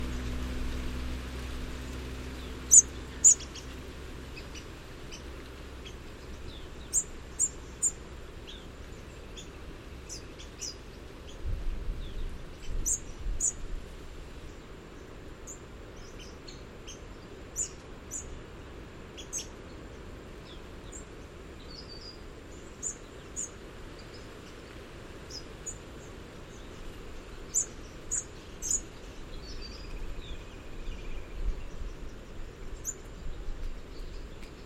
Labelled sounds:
Banda Myzomela (Myzomela boiei)
- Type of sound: call
- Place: Tanimbar, nr Kormomolin, Yamdena Island, Maluku, Indonesia
- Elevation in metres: 90
- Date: 2017-08-13 08:30